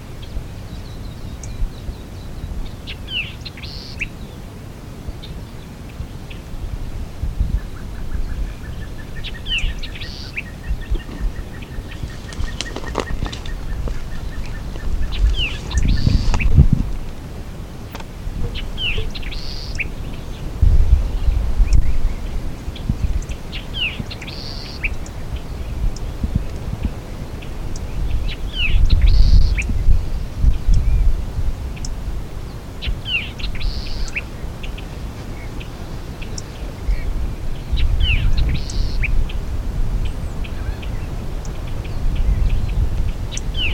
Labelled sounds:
White-eyed Vireo (Vireo griseus)
- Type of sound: song